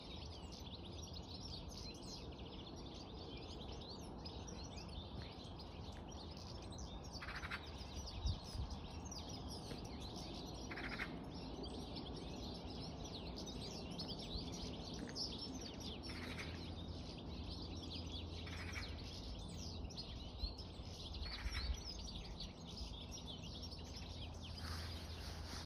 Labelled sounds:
European Goldfinch (Carduelis carduelis)
- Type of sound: song
- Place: Boo, Nacka Municipality, Stockholms län, Sweden
- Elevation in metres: 20
- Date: 2022-01-04 11:30